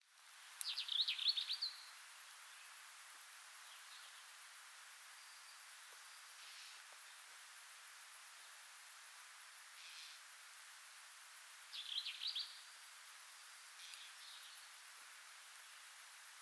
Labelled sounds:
Pied Wheatear (Oenanthe pleschanka)
- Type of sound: song
- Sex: male
- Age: adult
- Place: Kokpek, Enbekshikazakh District, Almaty Province, Kazakhstan
- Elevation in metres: 1100
- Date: 2023-06-11 09:00